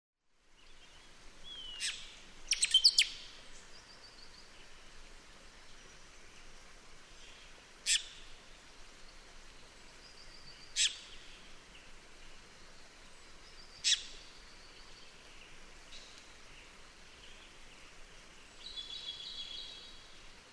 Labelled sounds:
Crescent Honeyeater (Phylidonyris pyrrhopterus)
- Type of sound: call
- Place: Waterfall Creek State Reserve, Bruny, Tasmania, Australia
- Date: 2023-10-31 07:00